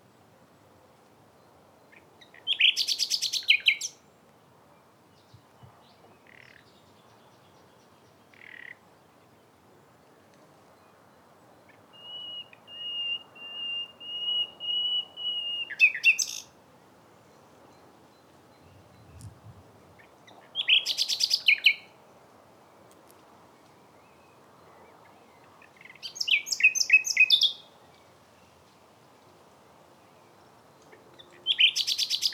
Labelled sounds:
Common Nightingale (Luscinia megarhynchos)
- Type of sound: song